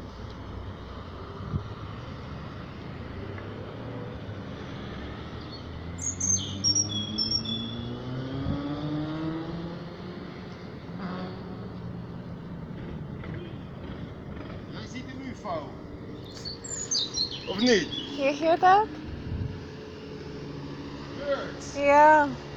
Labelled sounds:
European Robin (Erithacus rubecula)